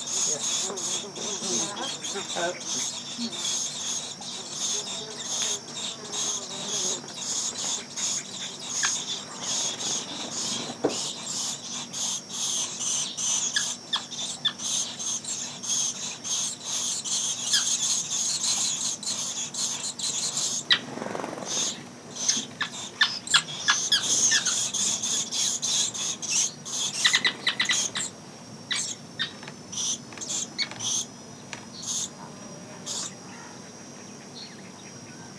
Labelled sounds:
Sociable Weaver (Philetairus socius)
- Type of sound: call